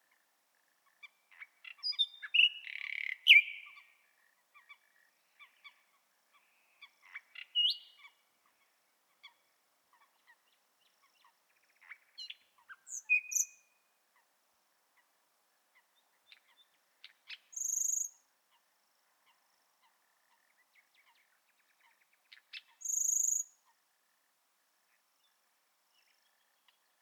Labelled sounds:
Common Nightingale (Luscinia megarhynchos)
- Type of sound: song